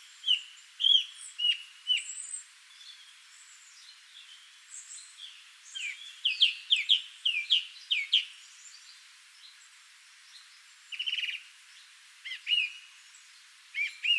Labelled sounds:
Song Thrush (Turdus philomelos)
- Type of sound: song